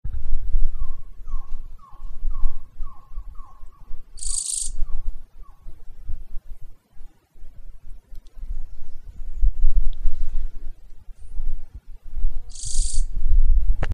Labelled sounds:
Crescent-chested Warbler (Oreothlypis superciliosa)
- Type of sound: song
- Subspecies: mexicana
- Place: La Cumbre, Oaxaca, Mexico
- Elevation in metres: 2800
- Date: 2008-03-15 10:30